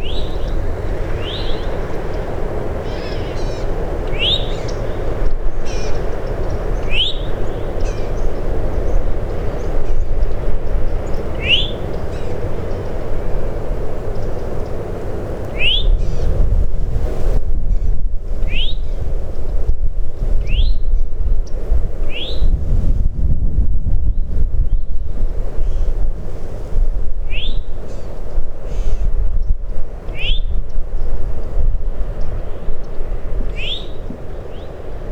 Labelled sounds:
Eastern Towhee (Pipilo erythrophthalmus)
- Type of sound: call